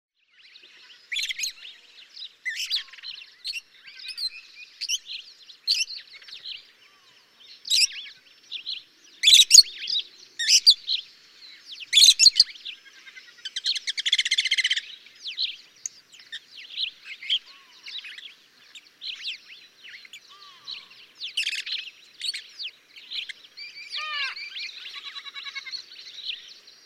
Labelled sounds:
Rosy-faced Lovebird (Agapornis roseicollis)
- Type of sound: call
- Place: Namibgrens guest farm, Namibia
- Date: 2016-11-06 10:00